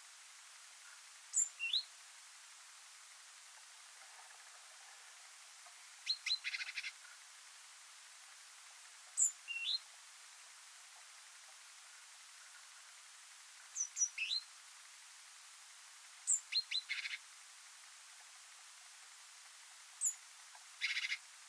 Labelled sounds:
Great Tit (Parus major)
- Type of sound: call